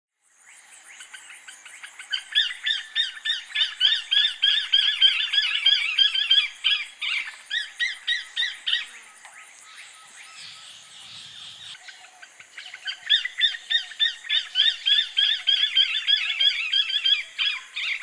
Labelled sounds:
Fine-spotted Woodpecker (Campethera punctuligera)
- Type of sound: call
- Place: Janjanbureh, Janjanbureh, Central River, Gambia
- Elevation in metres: 10
- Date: 2018-06-23 17:30